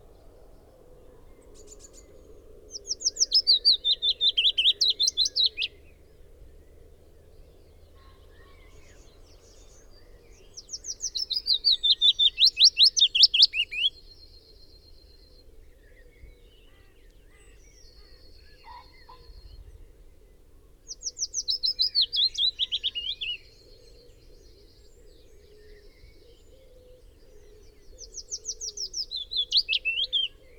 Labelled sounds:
Willow Warbler (Phylloscopus trochilus)
- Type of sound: song